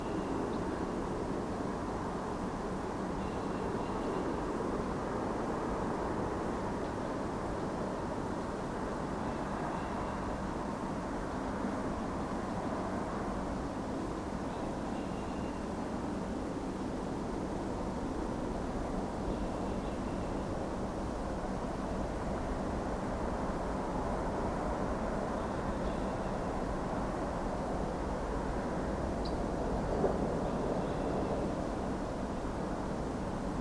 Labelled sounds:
Ortolan Bunting (Emberiza hortulana)
- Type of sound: nocturnal flight call
- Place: Mouroux, Seine-et-Marne, Île-de-France, France
- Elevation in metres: 140
- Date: 2023-08-30 02:00